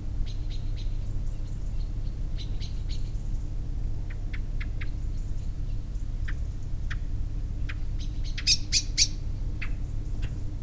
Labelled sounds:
Common Blackbird (Turdus merula)